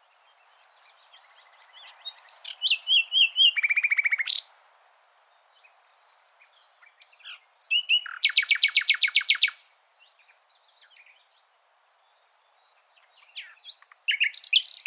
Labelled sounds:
Common Nightingale (Luscinia megarhynchos)
- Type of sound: song